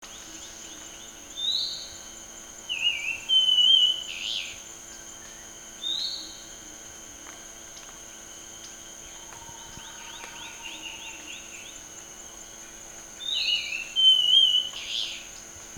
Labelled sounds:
Grey-headed Babbler (Stachyris poliocephala)
- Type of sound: song
- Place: Taman Negara, Pahang, Malaysia
- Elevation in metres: 100
- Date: 2010-03-14 07:00
- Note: along the